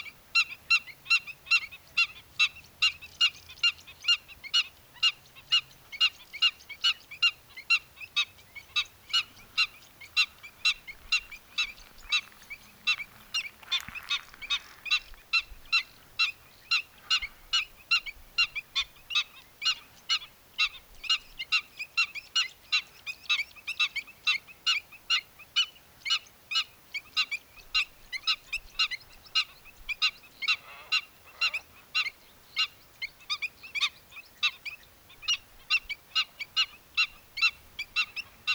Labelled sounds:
Black-winged Stilt (Himantopus himantopus)
- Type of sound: call